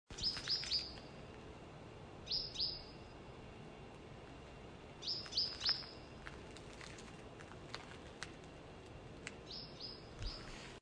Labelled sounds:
Great Tit (Parus major)
- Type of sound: call
- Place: Apladalen, Värnamo, Sweden
- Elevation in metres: 150
- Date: 2022-01-01 09:30
- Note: Somewhat odd call from this species. Recorded at about 6-7 m